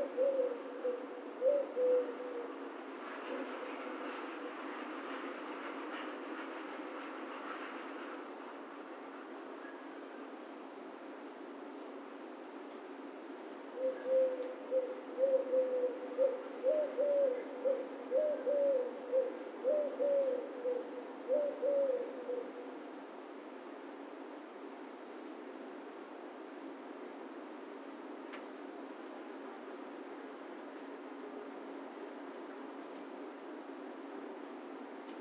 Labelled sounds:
Eurasian Collared Dove (Streptopelia decaocto)
- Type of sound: song